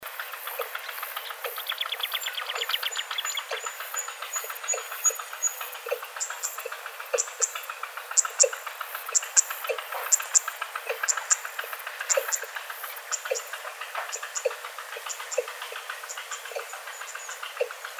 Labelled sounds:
Zitting Cisticola (Cisticola juncidis)
- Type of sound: flight call
- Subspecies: tinnabulans
- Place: Phnom Krom Marsh, nr Siem Reap, Cambodia
- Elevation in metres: 10
- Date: 2013-03-13 07:50